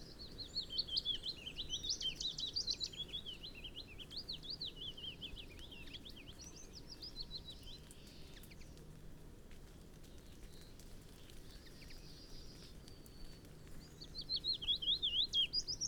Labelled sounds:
Willow Warbler (Phylloscopus trochilus)
- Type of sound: song